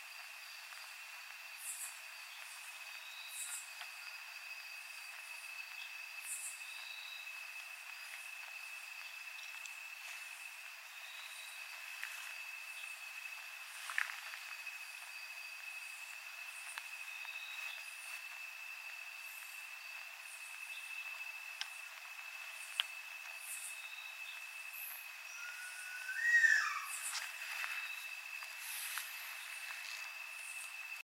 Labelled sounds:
Brown Fish Owl (Ketupa zeylonensis)
- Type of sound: song